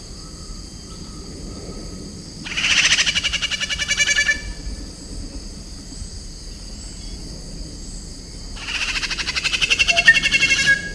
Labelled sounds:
Malayan Black Magpie (Platysmurus leucopterus)